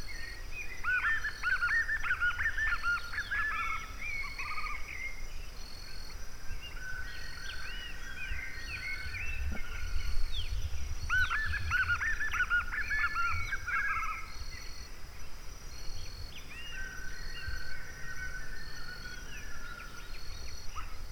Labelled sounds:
White-eared Puffbird (Nystalus chacuru)
- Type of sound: song